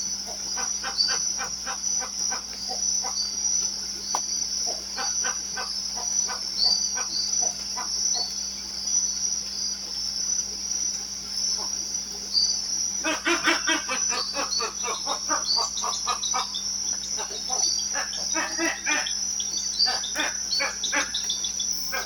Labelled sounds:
Boat-billed Heron (Cochlearius cochlearius)
- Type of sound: song